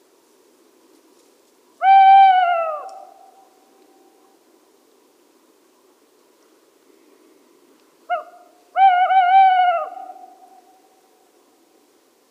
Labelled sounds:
Tawny Owl (Strix aluco)
- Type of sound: call